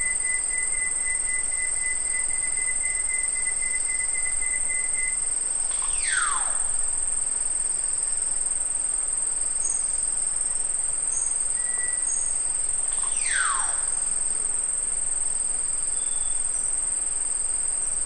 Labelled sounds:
Casqued Oropendola (Cacicus oseryi)
- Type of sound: song